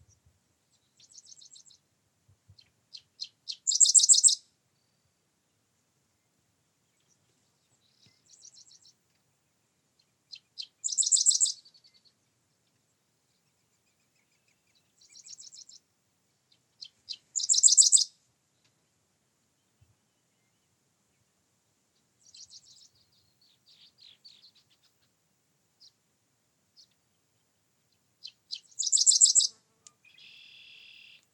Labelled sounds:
Dickcissel (Spiza americana)
- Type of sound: song